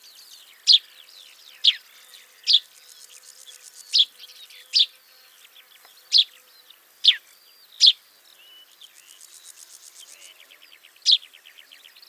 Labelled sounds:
Eurasian Tree Sparrow (Passer montanus)
- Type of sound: call